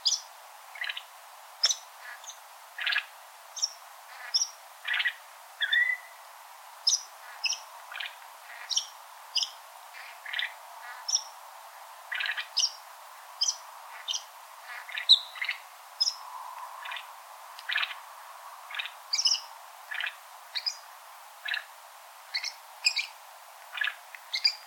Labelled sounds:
Great Grey Shrike (Lanius excubitor)
- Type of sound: song
- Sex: male
- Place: Saltfjärden, Kirkkonummi, Uusimaa, Finland
- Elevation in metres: 0
- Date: 2016-03-11 16:28